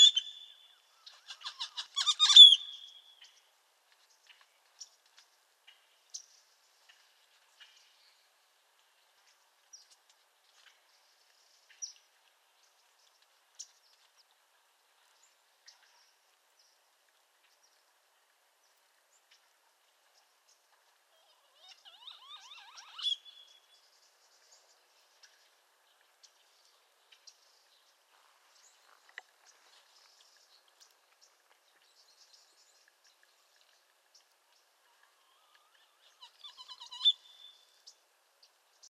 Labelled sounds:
Great-tailed Grackle (Quiscalus mexicanus)
- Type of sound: song